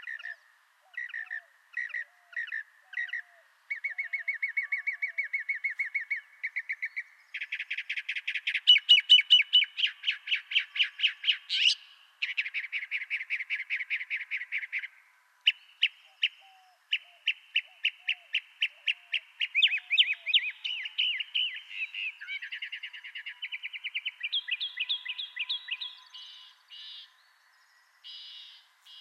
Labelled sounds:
Northern Mockingbird (Mimus polyglottos)
- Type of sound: song